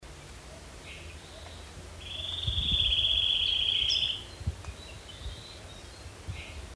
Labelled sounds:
White-winged Robin (Peneothello sigillata)
- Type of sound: song
- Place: 7 corners, near Tari Gap, Southern Highlands, Papua New Guinea
- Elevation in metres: 2680
- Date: 2006-12-25 06:45